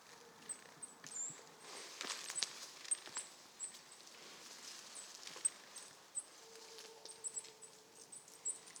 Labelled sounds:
Goldcrest (Regulus regulus)
- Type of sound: flight call
- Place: Gambaiseuil, Yvelines, Île-de-France, France
- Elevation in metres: 150
- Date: 2019-12-28 09:00